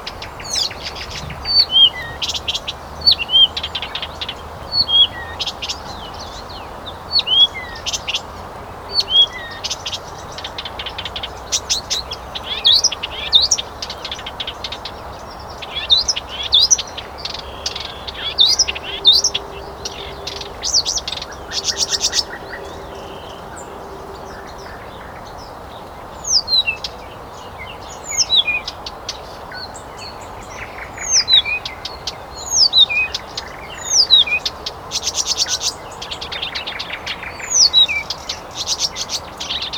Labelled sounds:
Blyth's Reed Warbler (Acrocephalus dumetorum)
- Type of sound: song